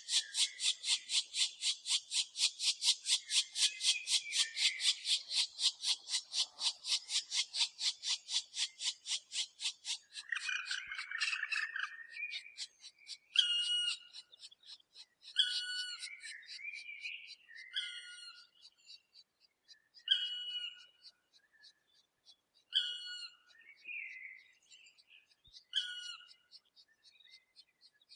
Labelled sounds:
Black Woodpecker (Dryocopus martius)